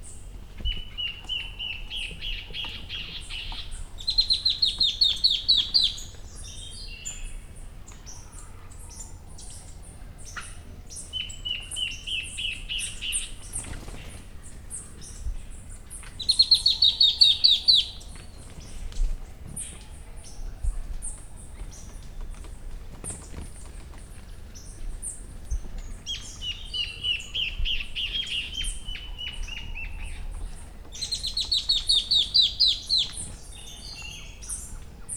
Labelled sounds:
Black-throated Antbird (Myrmophylax atrothorax)
- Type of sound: song